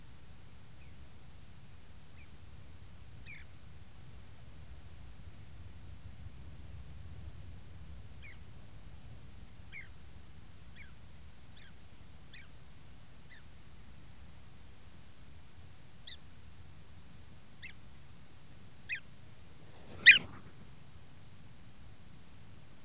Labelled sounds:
Eurasian Dotterel (Charadrius morinellus)
- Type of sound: flight call
- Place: Bédoin, Vaucluse, Provence-Alpes-Côte d'Azur, France
- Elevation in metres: 1800
- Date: 2023-08-21 06:00
- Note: 1 arriving and flying over the recorder